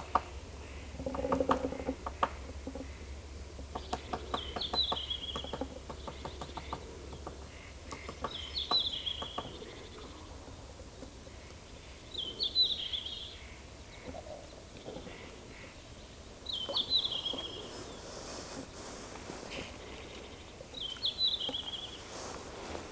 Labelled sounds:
Red-flanked Bluetail (Tarsiger cyanurus)
- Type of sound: song